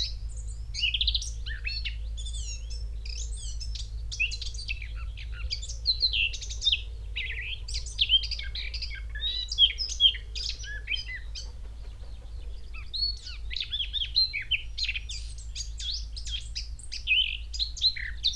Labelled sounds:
Eurasian Blackcap (Sylvia atricapilla)
- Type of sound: song